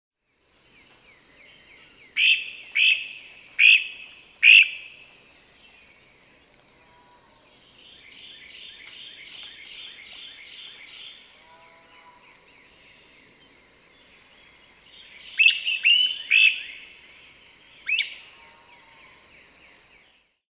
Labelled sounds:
Great Crested Flycatcher (Myiarchus crinitus)
- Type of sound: call
- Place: River Lakes Conservation Area near Viera, Brevard Co, Florida, United States
- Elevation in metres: 0
- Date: 2018-04-27 06:58